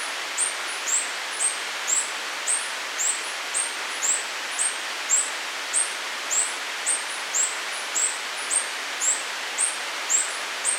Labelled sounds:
Tawny-bellied Hermit (Phaethornis syrmatophorus)
- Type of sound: song